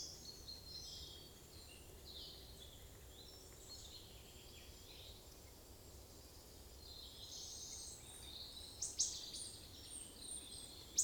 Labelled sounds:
Wood Warbler (Phylloscopus sibilatrix)
- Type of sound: song